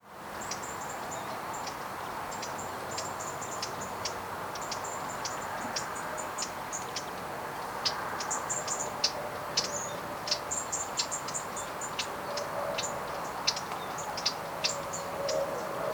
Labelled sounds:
Eurasian Blackcap (Sylvia atricapilla)
- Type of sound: call
- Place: Cabanas de Tavira (near Tavira), Tavira, Faro, Portugal
- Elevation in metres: 0
- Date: 2020-01-15 17:28